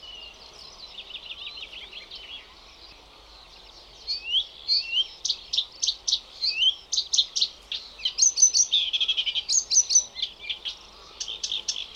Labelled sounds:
Blyth's Reed Warbler (Acrocephalus dumetorum)
- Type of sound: song